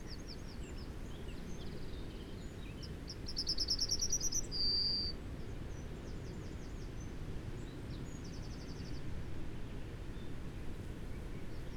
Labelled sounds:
Yellowhammer (Emberiza citrinella)
- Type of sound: song